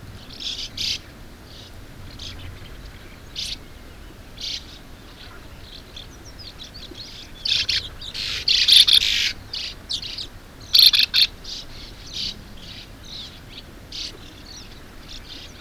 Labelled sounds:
Sand Martin (Riparia riparia)